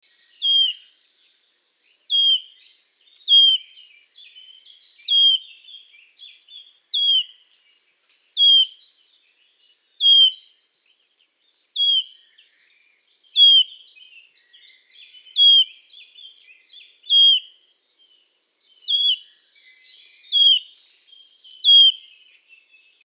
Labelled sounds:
Wood Warbler (Phylloscopus sibilatrix)
- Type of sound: call
- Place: Vaucelles, Namur, Belgium
- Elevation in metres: 190
- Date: 2018-05-21